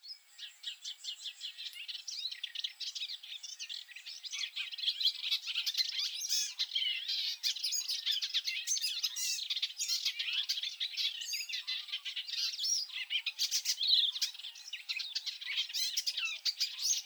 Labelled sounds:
Western Olivaceous Warbler (Iduna opaca)
- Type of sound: song
- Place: Lagune de Somone (Nguekokhe), Senegal
- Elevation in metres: 0
- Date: 2017-10-20 08:30